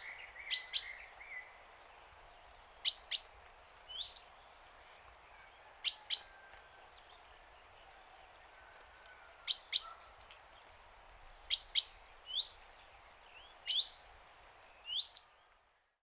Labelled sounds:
Great Tit (Parus major)
- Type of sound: call